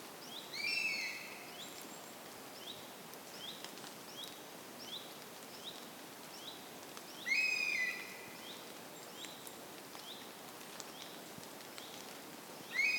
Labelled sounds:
European Honey Buzzard (Pernis apivorus)
- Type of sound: call